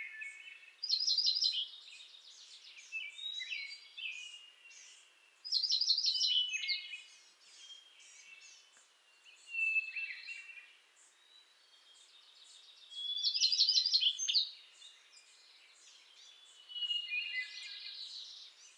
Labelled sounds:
Yellow-eyed Junco (Junco phaeonotus)
- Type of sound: song